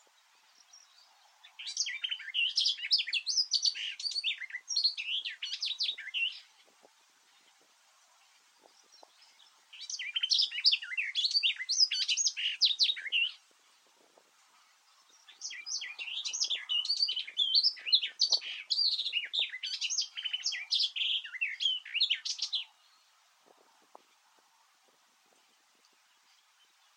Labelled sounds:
Barred Warbler (Curruca nisoria)
- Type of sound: song
- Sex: male
- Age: adult
- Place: Mala Kopanica, Općina Velika Kopanica, Brodsko-posavska županija, Croatia
- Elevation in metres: 80
- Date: 2021-05-21 09:30